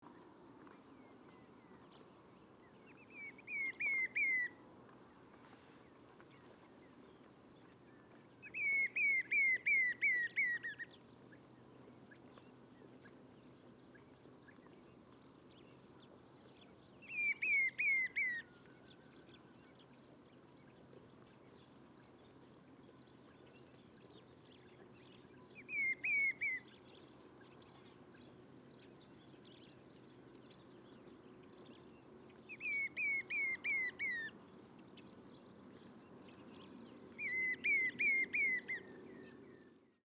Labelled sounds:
Afghan Babbler (Argya huttoni)
- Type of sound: song
- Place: Geno protekted area, Iran
- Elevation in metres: 950
- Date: 2017-04-09 07:44